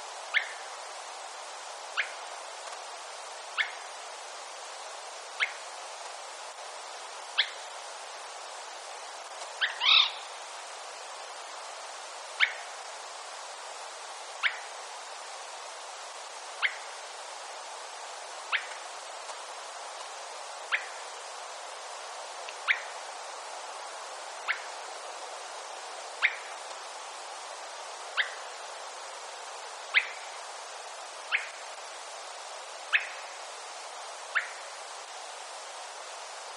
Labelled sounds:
Swainson's Thrush (Catharus ustulatus)
- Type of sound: call